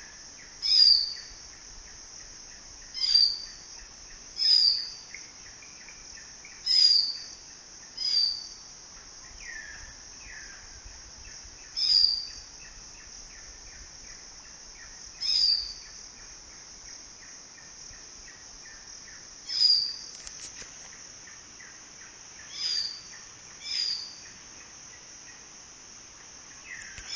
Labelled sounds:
Southern Hill Myna (Gracula indica)
- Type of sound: call